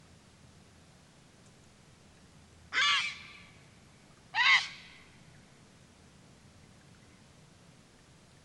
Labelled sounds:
Grey Heron (Ardea cinerea)
- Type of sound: nocturnal flight call
- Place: Ballyvoge, Cork, County Cork, Ireland
- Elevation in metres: 50
- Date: 2022-04-18 02:00